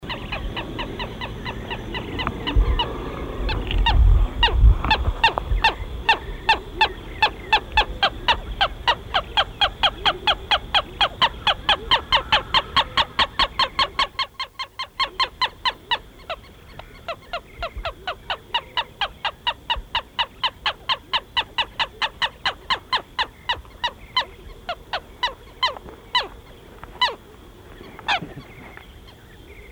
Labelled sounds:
Southern Lapwing (Vanellus chilensis)
- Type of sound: call
- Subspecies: cayennensis
- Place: Finca La Pradera, Parroquia Remolinos, Municipio Puerto Lopez, Meta, Colombia
- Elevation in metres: 400
- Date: 2000-04-18